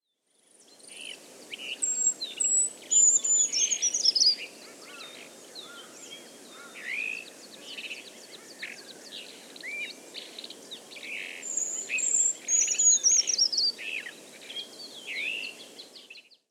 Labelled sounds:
Hodgson's Treecreeper (Certhia hodgsoni)
- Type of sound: song
- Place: near Laurebina Yak, Gosiankunda trail, Central Region, Nepal
- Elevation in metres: 3800
- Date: 2012-03-19 08:00